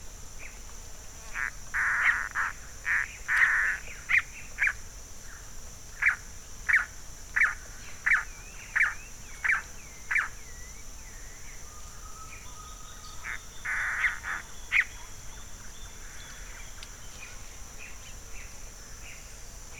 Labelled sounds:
Mato Grosso Antbird (Cercomacra melanaria)
- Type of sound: duet
- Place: Transpantaneira, Mato Grosso, Brazil
- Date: 2005-07-29 11:00
- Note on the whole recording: ID certainty 100%. (Archiv. tape 377 side B track 4 seq. C)